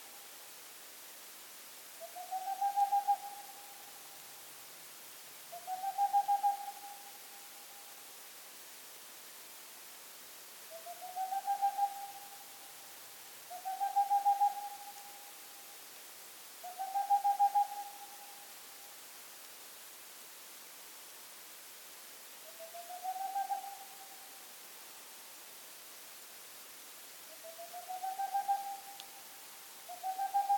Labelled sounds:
Boreal Owl (Aegolius funereus)
- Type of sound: song